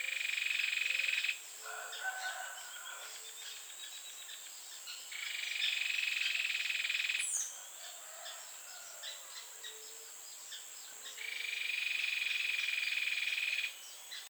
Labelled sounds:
Guianan Streaked Antwren (Myrmotherula surinamensis)
- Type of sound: song